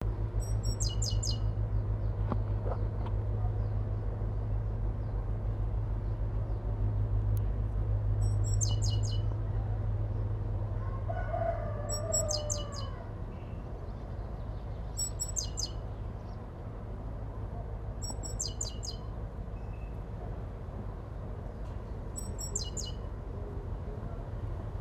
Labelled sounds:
Great Tit (Parus major)
- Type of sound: song
- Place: Rozvadiv, Mykolaivs'kyi district, L'vivs'ka oblast, Ukraine
- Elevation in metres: 260
- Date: 2020-05-19 14:30